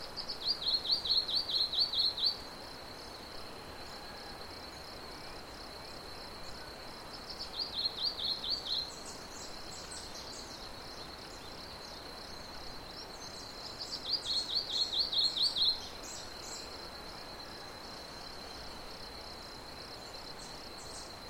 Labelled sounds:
Rufous-crowned Greenlet (Hylophilus poicilotis)
- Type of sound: song
- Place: Rio Bonito de Baixo - Nova Friburgo - RJ, Brazil
- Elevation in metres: 850
- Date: 2017-02-06 07:00
- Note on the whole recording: On the road to Rio Bonito. Edge of second growth forest